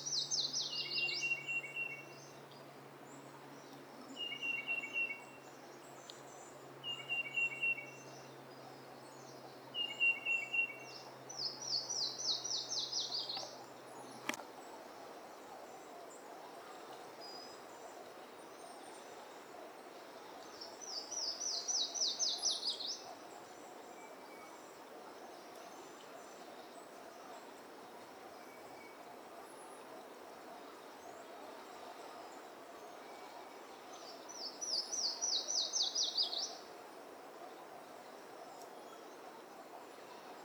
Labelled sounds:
Yellow-throated Warbler (Setophaga dominica)
- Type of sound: song